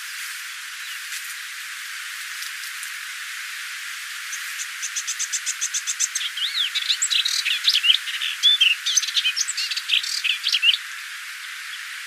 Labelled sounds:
Melodious Warbler (Hippolais polyglotta)
- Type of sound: song